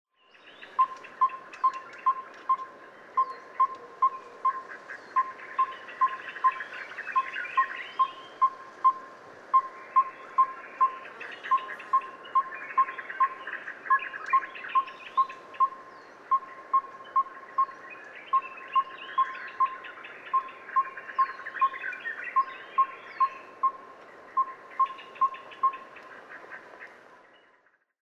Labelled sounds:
Yellow-rumped Tinkerbird (Pogoniulus bilineatus)
- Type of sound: song
- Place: Nyachisala Forest, Kakoma, Mwinilunga, Northwestern Province, Zambia
- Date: 2019-09-19 07:30